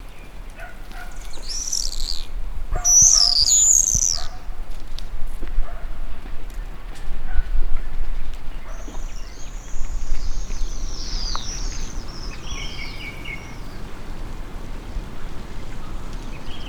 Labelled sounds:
Malagasy Black Swift (Apus balstoni)
- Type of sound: call
- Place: Antsiranana Urban, Antsiranana Province, Madagascar
- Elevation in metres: 4
- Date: 2020-08-24 07:00